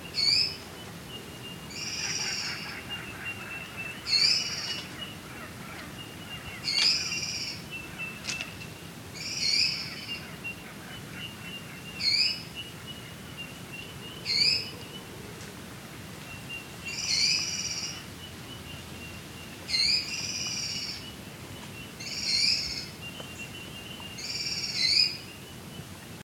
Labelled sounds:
Santa Marta Antpitta (Grallaria bangsi)
- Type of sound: call